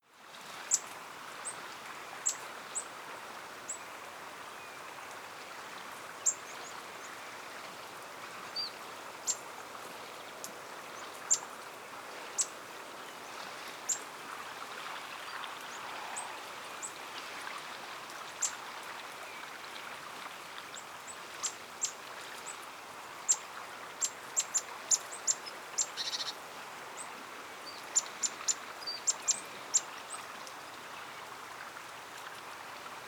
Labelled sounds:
Great Tit (Parus major)
- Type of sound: call
- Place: Yumurtalık Lagünleri Milli Parkı (Halep çamı ormanı), Adana, Turkey
- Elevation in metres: 0
- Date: 2020-12-13 14:00